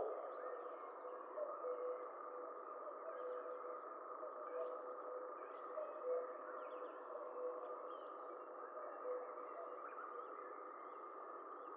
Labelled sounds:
Common Cuckoo (Cuculus canorus)